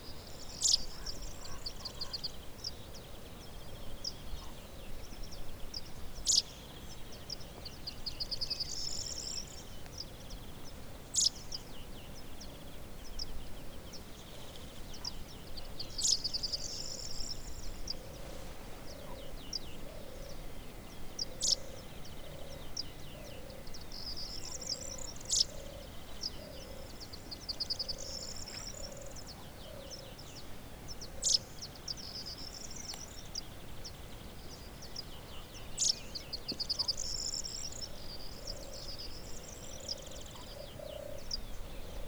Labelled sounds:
Corn Bunting (Emberiza calandra)
- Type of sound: begging call
- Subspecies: calandra
- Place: Kosd, Vác District, Pest County, Hungary
- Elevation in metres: 160
- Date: 2014-06-23 06:20
- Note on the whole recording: Not modified. Early morning, shrubby pasture